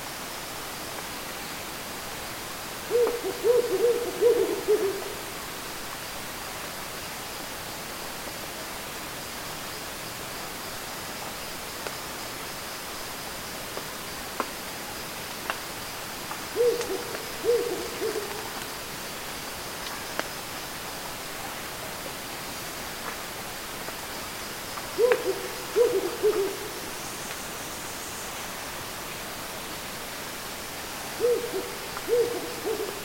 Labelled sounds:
African Wood Owl (Strix woodfordii)
- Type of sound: call